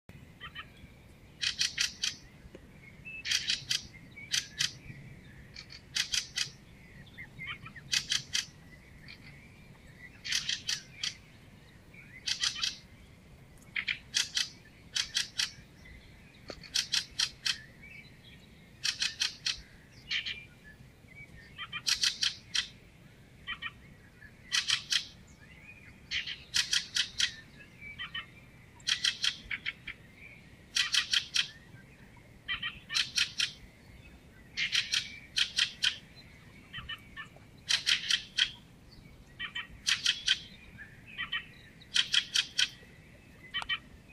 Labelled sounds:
Fieldfare (Turdus pilaris)
- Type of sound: call
- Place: Oder-Spree (near Storkow (Mark)), Brandenburg, Germany
- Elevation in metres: 30
- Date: 2015-04-15 05:26